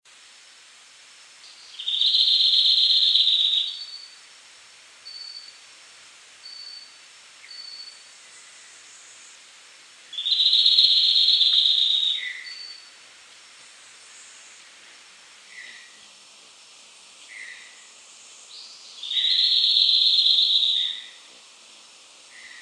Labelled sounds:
Scalloped Antbird (Myrmoderus ruficauda)
- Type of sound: song
- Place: Estação Ecológica de Murici, Murici, Alagoas, Brazil
- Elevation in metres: 580
- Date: 2002-10-10 07:30
- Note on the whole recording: DCB 428-9